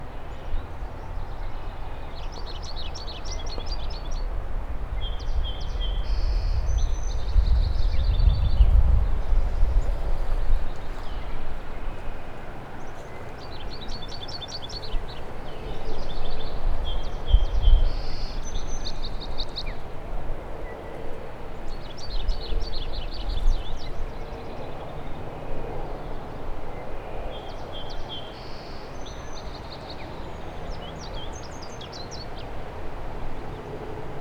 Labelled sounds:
American Goldfinch (Spinus tristis)
- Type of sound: song
- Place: Poudre Trail - Riverbend Ponds, Fort Collins, Larimer Cty., Colorado, United States
- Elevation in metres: 1500
- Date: 2012-05-06 06:51